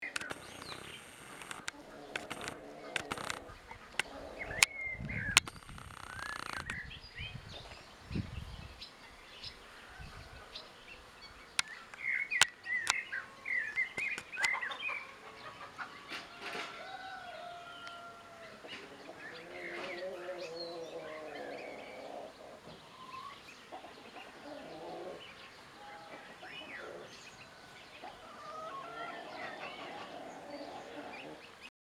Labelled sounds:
Common Blackbird (Turdus merula)
- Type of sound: song
- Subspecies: merula
- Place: Toky, Pidvolochys'kyi district, Ternopil's'ka oblast, Ukraine
- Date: 2021-05-24 13:34